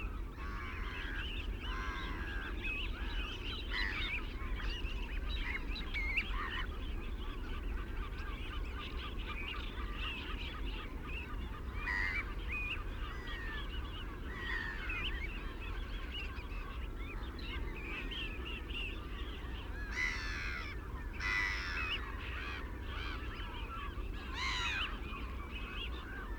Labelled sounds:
Black-headed Gull (Chroicocephalus ridibundus)
- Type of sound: call